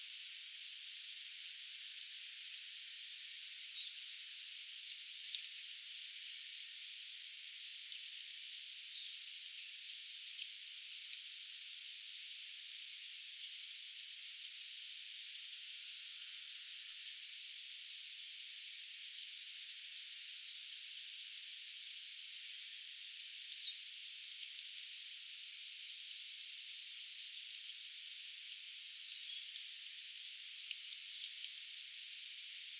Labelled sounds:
Goldcrest (Regulus regulus)
- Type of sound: call